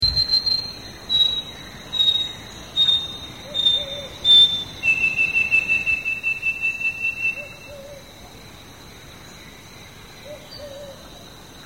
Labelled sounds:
Southern Nightingale-Wren (Microcerculus marginatus)
- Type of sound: Two songs
- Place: Serranía Cuchilla, Pilón Lajas Biosphere Reserve, Beni, Bolivia
- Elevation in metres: 500
- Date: 1998-10-22 6:50
- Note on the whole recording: The first few notes of the first song are missing. At about 900 m